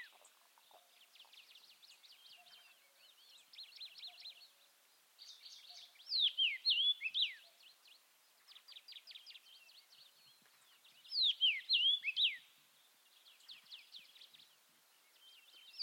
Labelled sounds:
Common Rosefinch (Carpodacus erythrinus)
- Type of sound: song